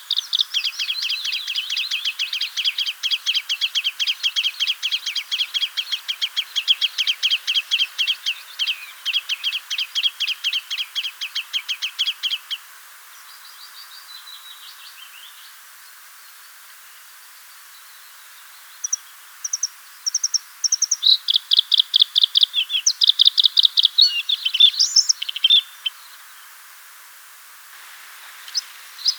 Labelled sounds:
Bluethroat (Luscinia svecica)